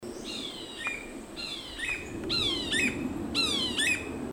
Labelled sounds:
Stripe-cheeked Woodpecker (Piculus callopterus)
- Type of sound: call
- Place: Altos del Torreón, Altos de Cerro Azul, Panama
- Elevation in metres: 800
- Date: 2011-06-01
- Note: The call you normally hear from this species